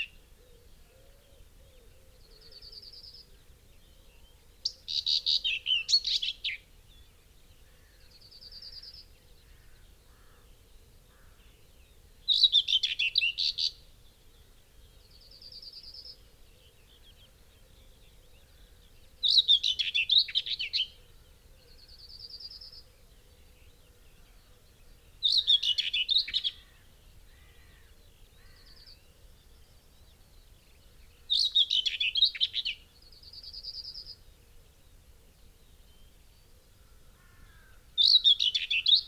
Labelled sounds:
Common Whitethroat (Curruca communis)